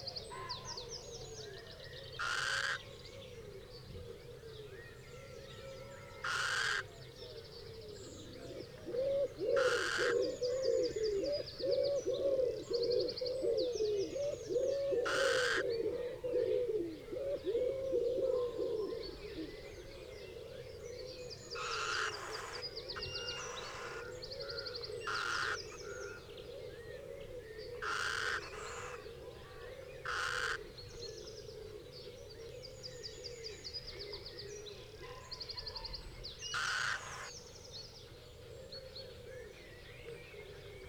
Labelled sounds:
Little Owl (Athene noctua)
- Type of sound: call